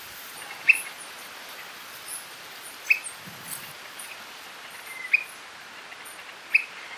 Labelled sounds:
Brown-crested Flycatcher (Myiarchus tyrannulus)
- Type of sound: call
- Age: adult
- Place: Cristianópolis, Fazenda Marco Polo - Goiás, Brazil
- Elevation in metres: 800
- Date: 2022-07-09 10:50